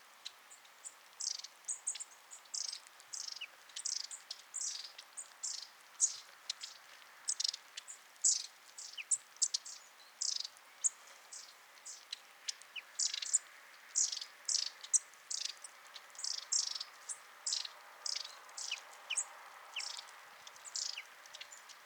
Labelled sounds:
Long-tailed Tit (Aegithalos caudatus)
- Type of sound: call